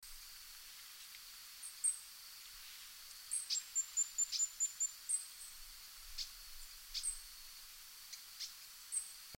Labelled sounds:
Mottled Piculet (Picumnus nebulosus)
- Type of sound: song
- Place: Caratuva, Parque Nacional das Araucárias, Ponte Serrada, Santa Catarina, Brazil
- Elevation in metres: 990
- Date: 2009-05-26